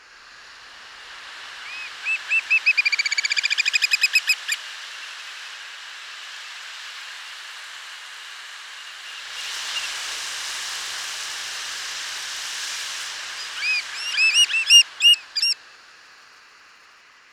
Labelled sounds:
American Oystercatcher (Haematopus palliatus)
- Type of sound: alarm call, song
- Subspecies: palliatus
- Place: Isla del Rey, Nayarit, San Blas, Nayarit, Mexico
- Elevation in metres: 10
- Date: 2019-02-01 11:30